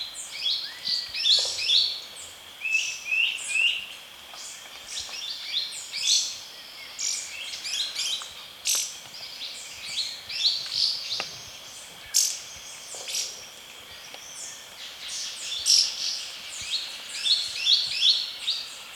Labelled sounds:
Yellow-green Grosbeak (Caryothraustes canadensis)
- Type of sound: song